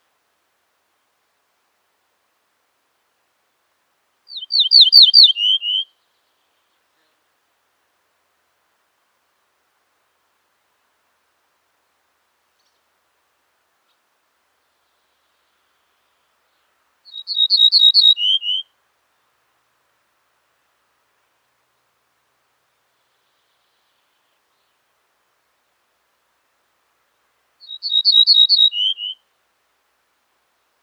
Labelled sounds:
Ortolan Bunting (Emberiza hortulana)
- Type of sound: song